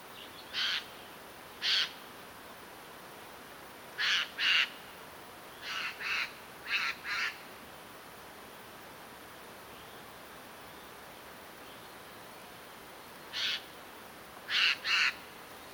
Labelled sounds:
Eurasian Jay (Garrulus glandarius)
- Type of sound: call
- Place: Saint-Rambert-d'Albon, Drôme, Auvergne-Rhône-Alpes, France
- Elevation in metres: 160
- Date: 2020-04-13 10:00